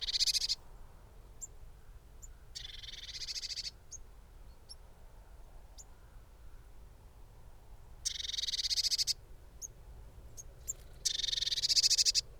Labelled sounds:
Eurasian Blue Tit (Cyanistes caeruleus)
- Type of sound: call
- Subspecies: obscurus
- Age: adult
- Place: Ryedale District (near Helperthorpe), North Yorkshire, England, United Kingdom
- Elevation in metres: 80
- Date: 2022-01-25 08:58
- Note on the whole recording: Blue tit call ... not edited ... background noise ... birds foraging